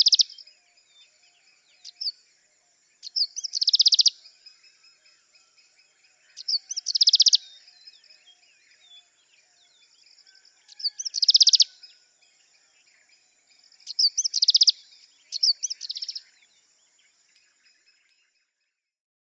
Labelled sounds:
Grey-breasted Prinia (Prinia hodgsonii)
- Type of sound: song